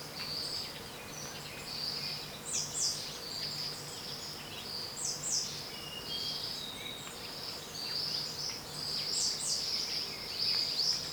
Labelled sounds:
Ashy Minivet (Pericrocotus divaricatus)
- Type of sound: flight call